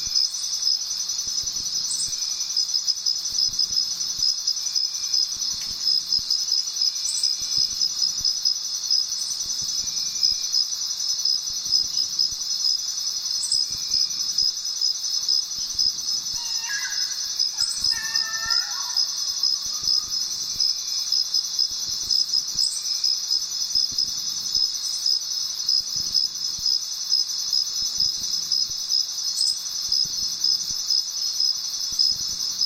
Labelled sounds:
New Guinea Scrubfowl (Megapodius decollatus)